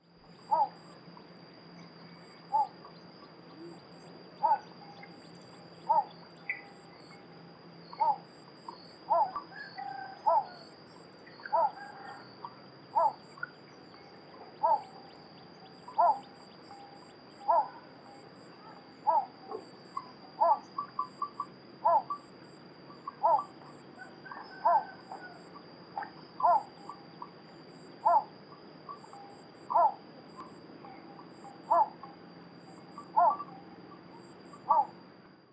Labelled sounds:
Yellow Bittern (Ixobrychus sinensis)
- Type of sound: song
- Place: Nong Pen, Vientiane Prefecture, Laos
- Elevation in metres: 170
- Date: 2021-07-18 08:20